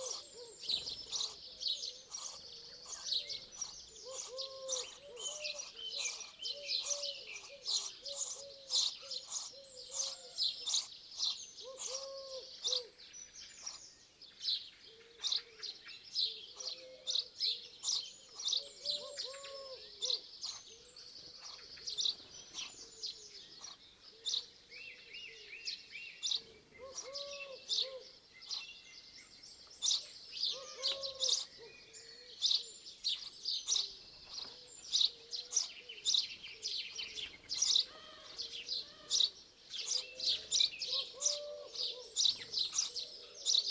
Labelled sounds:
Eurasian Tree Sparrow (Passer montanus)